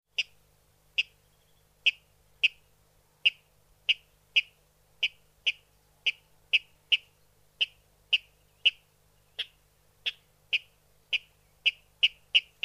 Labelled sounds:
Water Rail (Rallus aquaticus)
- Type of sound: song
- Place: Amperna, Brevik, Västergötland, Sweden
- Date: 1976-04-18